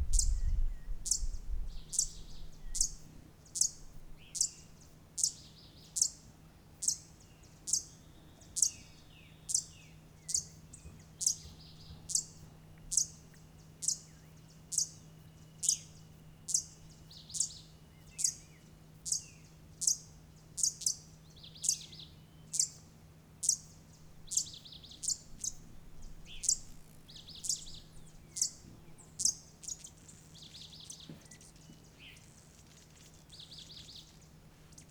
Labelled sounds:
Lesser Violetear (Colibri cyanotus)